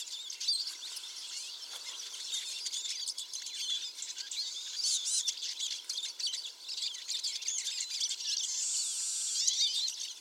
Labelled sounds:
Eurasian Siskin (Spinus spinus)
- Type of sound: subsong
- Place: Raizeux, Yvelines, Île-de-France, France
- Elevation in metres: 130
- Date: 2021-01-26 12:00
- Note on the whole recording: Group feeding on european white birch (Betula pendula) seeds